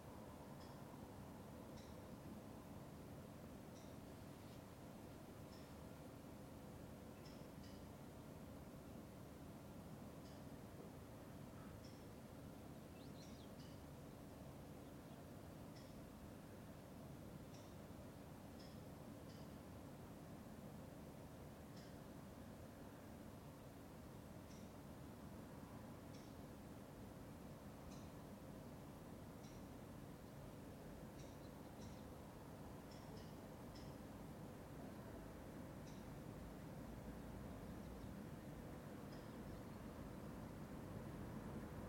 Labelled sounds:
Black Redstart (Phoenicurus ochruros)
- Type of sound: call